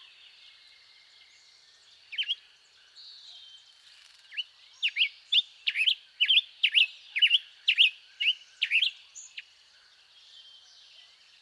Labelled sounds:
Hepatic Tanager (Piranga hepatica)
- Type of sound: song